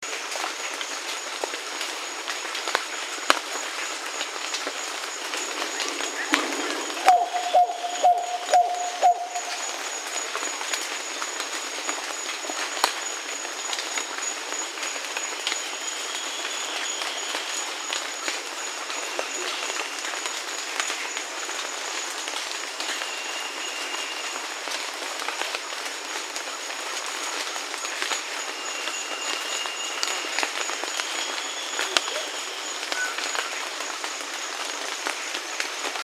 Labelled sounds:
Sungrebe (Heliornis fulica)
- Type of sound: song
- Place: Porto de Moz, Para, Brazil
- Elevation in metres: 40
- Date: 2012-02-15 09:00